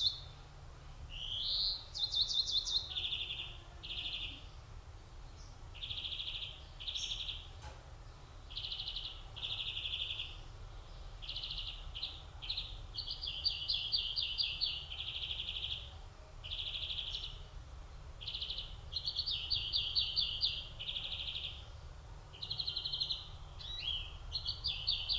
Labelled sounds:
European Greenfinch (Chloris chloris)
- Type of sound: song